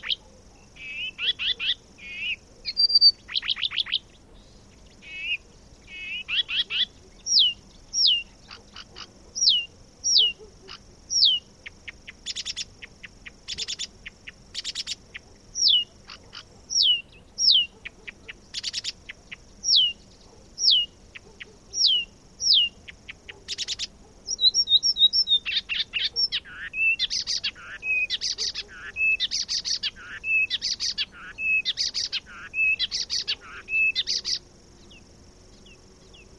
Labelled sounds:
Blyth's Reed Warbler (Acrocephalus dumetorum)
- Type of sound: song